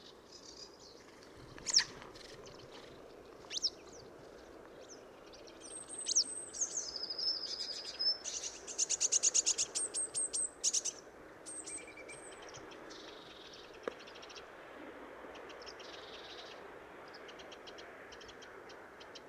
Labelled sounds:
Western Yellow Wagtail (Motacilla flava)
- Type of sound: flight call
- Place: Ireland (near Bog and Warren), Wexford, County Wexford, Ireland
- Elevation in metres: 0
- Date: 2021-04-27 20:00
- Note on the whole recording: Calls from three taxa of yellow wagtail: flava, flavissima and a feldegg intergrade